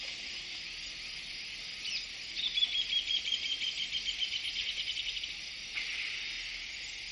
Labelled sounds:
Rufous Hornero (Furnarius rufus)
- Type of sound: song
- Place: Salseiro, Vidal Ramos, Santa Catarina, Brazil
- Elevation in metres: 450
- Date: 2011-03-16